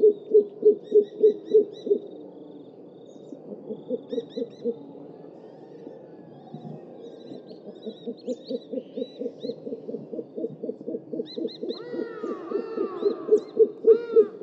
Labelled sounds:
Speckled Pigeon (Columba guinea)
- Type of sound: song